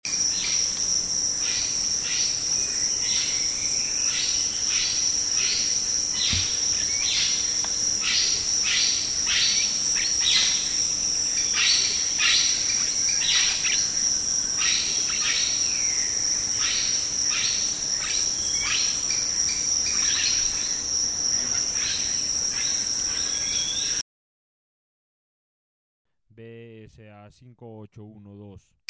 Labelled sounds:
Blue-headed Parrot (Pionus menstruus)
- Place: PNN Chiribiquete, cunaré- Amú, Colombia
- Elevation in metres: 350
- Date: 2001-01-02